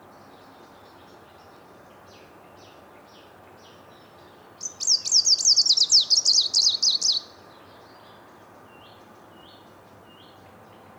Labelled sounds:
Greenish Warbler (Phylloscopus trochiloides)
- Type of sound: song